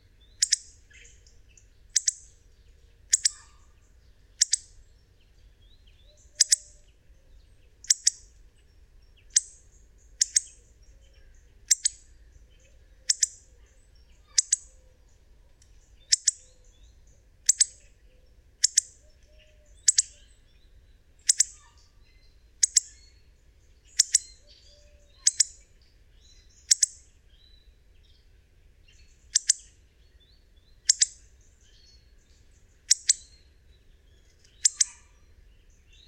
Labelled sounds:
Hawfinch (Coccothraustes coccothraustes)
- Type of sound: call